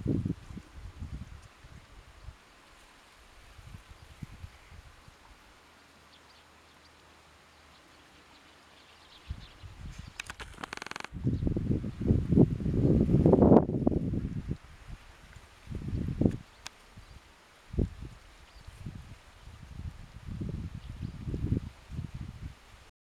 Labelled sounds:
European Bee-eater (Merops apiaster)
- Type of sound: flight call